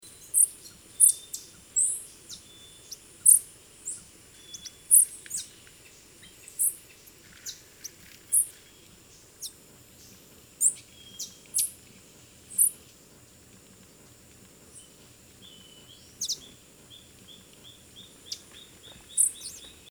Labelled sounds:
Black-faced Dacnis (Dacnis lineata)
- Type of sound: call
- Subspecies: lineata
- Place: Yasuní Research Station, Parque Nacional Yasuní, Orellana, Ecuador
- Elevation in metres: 250
- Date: 2010-08-22 12:30